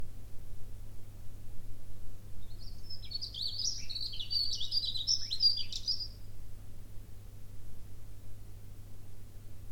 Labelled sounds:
Dunnock (Prunella modularis)
- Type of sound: song
- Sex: male
- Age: adult
- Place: Great Britain (near Skelmanthorpe), West Yorkshire, England, United Kingdom
- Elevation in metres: 160
- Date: 2021-04-02 02:51